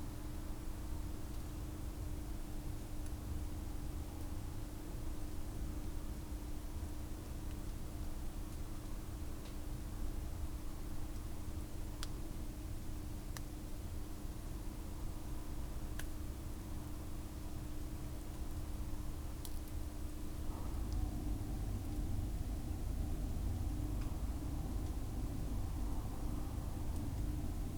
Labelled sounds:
Tawny Owl (Strix aluco)
- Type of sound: call